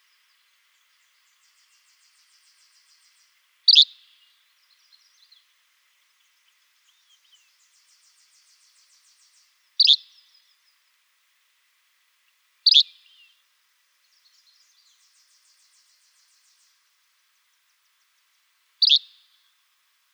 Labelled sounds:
Yellow-bellied Flycatcher (Empidonax flaviventris)
- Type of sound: song